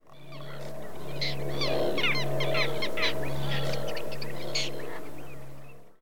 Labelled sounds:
Little Gull (Hydrocoloeus minutus)
- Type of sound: call, flight call
- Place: Eanjum, Noardeast-Fryslân, Friesland, Netherlands
- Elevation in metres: 0
- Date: 2023-04-14 14:20